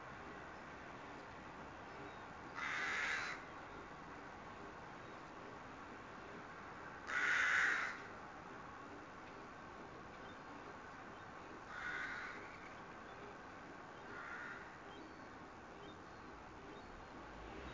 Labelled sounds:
Carrion Crow (Corvus corone)
- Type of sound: call
- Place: Great Britain (near Highbridge), Somerset, England, United Kingdom
- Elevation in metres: 10
- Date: 2021-09-12 06:57